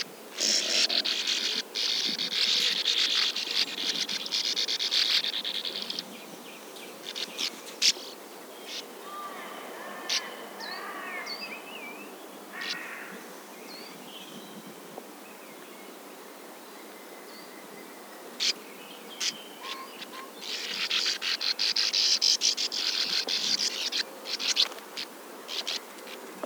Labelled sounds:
Sand Martin (Riparia riparia)
- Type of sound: call